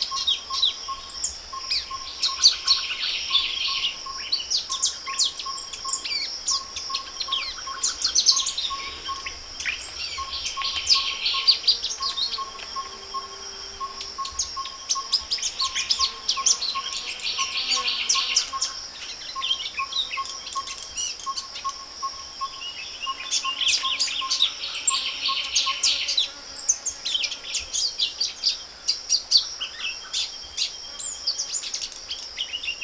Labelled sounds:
Johanna's Sunbird (Cinnyris johannae)
- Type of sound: song